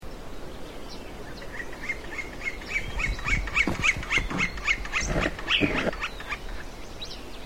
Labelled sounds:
Green-barred Woodpecker (Colaptes melanochloros)
- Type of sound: song
- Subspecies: melanolaimus
- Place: Camillaya, near Inquisivi, La Paz, Bolivia
- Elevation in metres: 2750
- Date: 1993-12-05 8:30